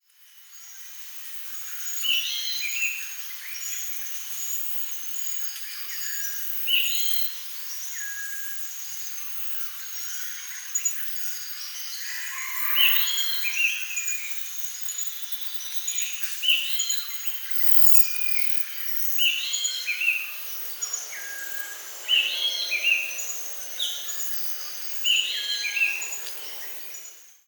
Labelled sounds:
Cinereous Bulbul (Hemixos cinereus)
- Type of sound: subsong
- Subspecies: cinereus
- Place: Pulau Ubin, near Noordin, Singapore
- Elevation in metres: 20
- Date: 2018-03-04 09:00